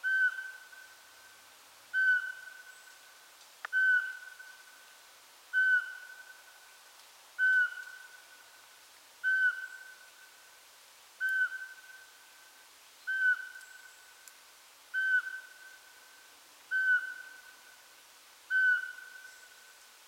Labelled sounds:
Eurasian Pygmy Owl (Glaucidium passerinum)
- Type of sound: song